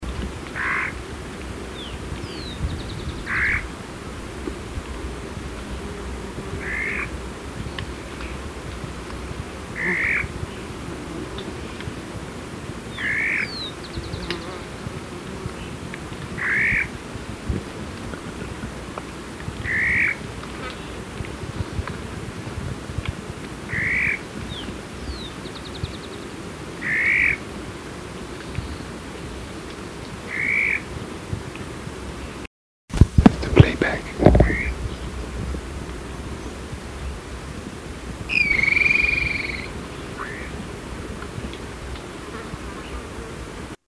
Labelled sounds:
Highland Elaenia (Elaenia obscura)
- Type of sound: call
- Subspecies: obscura
- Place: Loja: 2 km E Cariamanga, Ecuador
- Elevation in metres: 2300
- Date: 1991-04-10 09:53